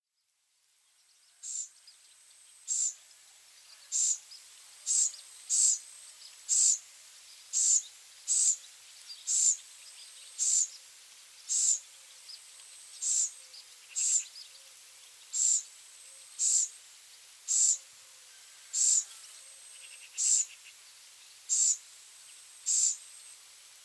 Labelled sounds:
Common Cuckoo (Cuculus canorus)
- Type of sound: begging call
- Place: Ancarano, TE, Italy
- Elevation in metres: 190
- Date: 2017-08-18 19:30
- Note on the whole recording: Little cuckoo, already fledged, fed by Reed warblers into the reed bed